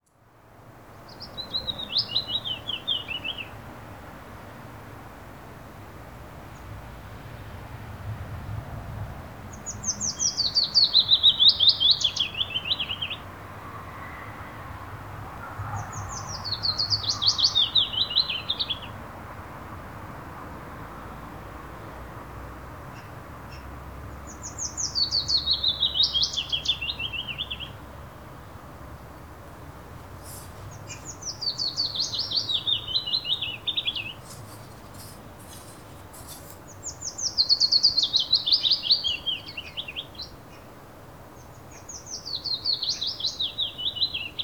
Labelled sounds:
Willow Warbler (Phylloscopus trochilus)
- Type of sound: song
- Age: adult
- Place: Kuusamo, Koillismaa, Pohjois-Pohjanmaa, Finland
- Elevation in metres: 260
- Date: 2023-05-20 07:30